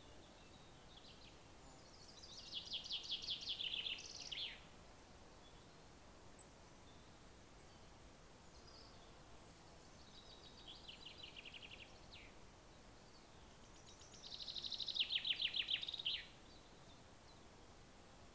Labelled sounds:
Common Chaffinch (Fringilla coelebs)
- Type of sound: song